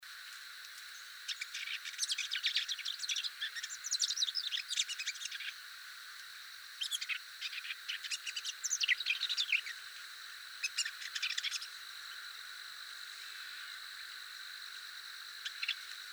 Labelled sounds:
House Wren (Troglodytes aedon)
- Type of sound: song
- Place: Huntingdon Valley, PA, United States
- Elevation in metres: 50
- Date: 2012-09-30 08:00